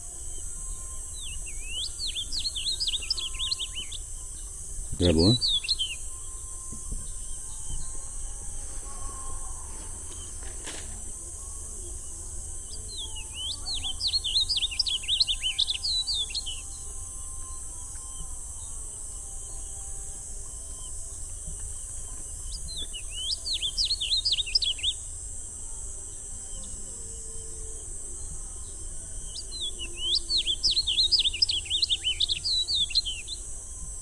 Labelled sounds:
Grey-crowned Yellowthroat (Geothlypis poliocephala)
- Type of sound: song